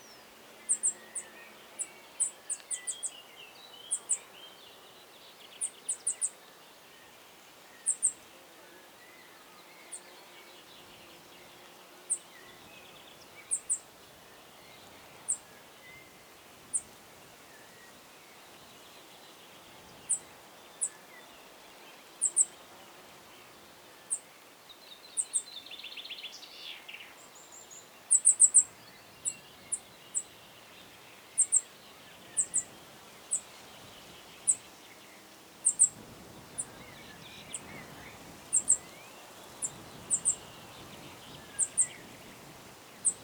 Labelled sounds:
Goldcrest (Regulus regulus)